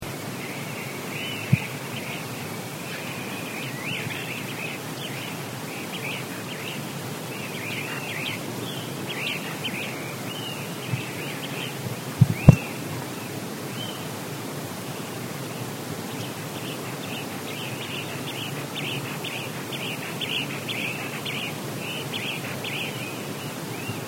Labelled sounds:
Chilean Elaenia (Elaenia chilensis)
- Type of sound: call
- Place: Río Achirales, Tariquia, Tarija, Bolivia
- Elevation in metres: 1730
- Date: 1992-10-05 5:25